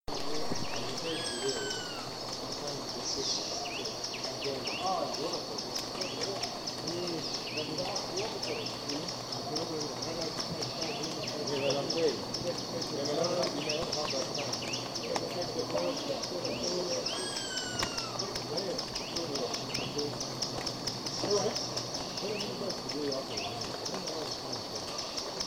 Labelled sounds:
Black Sparrowhawk (Accipiter melanoleucus)
- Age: juvenile
- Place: Buhoma, Bwindi Impenetrable Forest, Uganda
- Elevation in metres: 2300
- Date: 2018-05-22 16:00
- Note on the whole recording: An immature calling near the Park HQ and flying across the road later